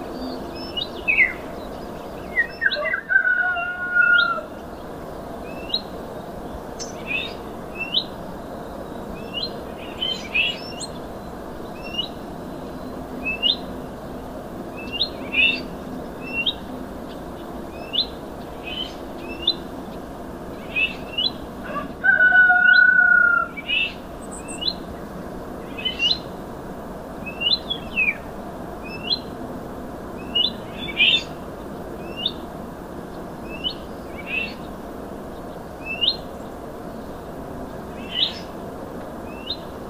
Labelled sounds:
Common Redstart (Phoenicurus phoenicurus)
- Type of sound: call